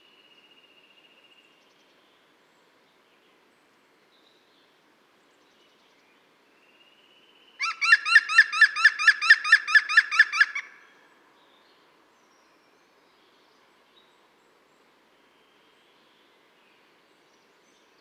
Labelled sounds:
European Green Woodpecker (Picus viridis)
- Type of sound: song